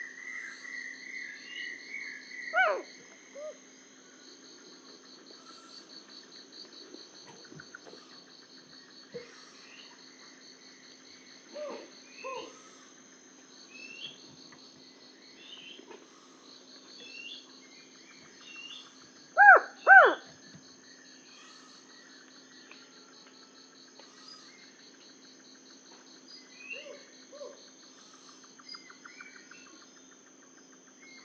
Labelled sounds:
Collared Scops Owl (Otus lettia)
- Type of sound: call
- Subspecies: erythrocampe
- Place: Pak Sha O, Sai Kung District, New Territories, Hong Kong, China
- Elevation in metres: 70
- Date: 2021-04-20 19:00
- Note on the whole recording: Evergreen broadleaf secondary forest. Two adults near nest. Normalised, 10dB NR, 24dB LP 4kHz, 24dB HP 600Hz